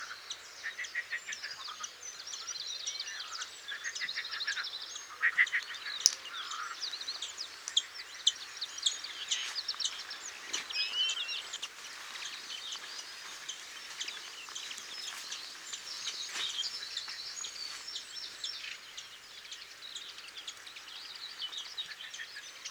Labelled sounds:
Common Chiffchaff (Phylloscopus collybita)
- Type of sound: call
- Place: Arrondissement de Quimper (near Plogoff), Finistere, Brittany, France
- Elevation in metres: 0
- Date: 2024-04-18 07:30